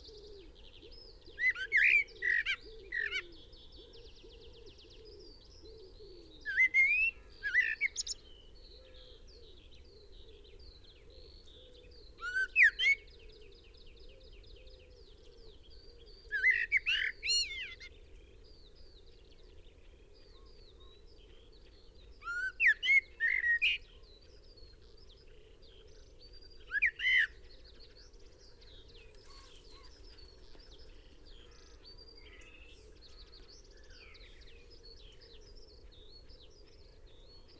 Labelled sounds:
Common Blackbird (Turdus merula)
- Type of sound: song